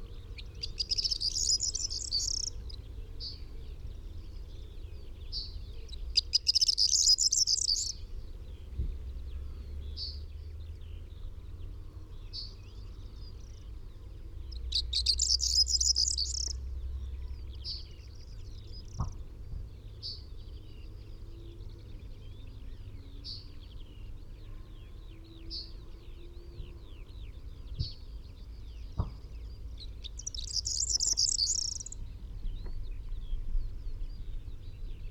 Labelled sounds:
Corn Bunting (Emberiza calandra)
- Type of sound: song